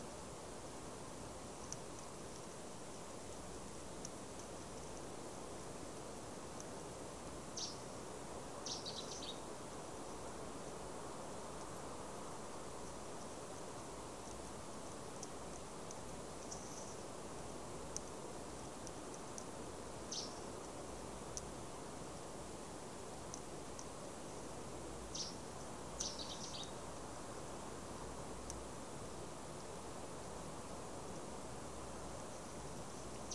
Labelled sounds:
Cetti's Warbler (Cettia cetti)
- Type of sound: song